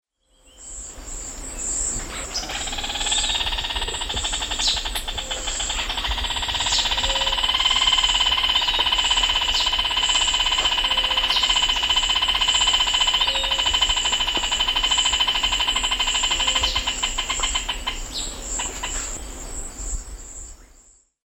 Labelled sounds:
Bamboo Foliage-gleaner (Anabazenops dorsalis)
- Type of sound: call
- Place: Orellana: river island at Añangu, Ecuador
- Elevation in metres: 220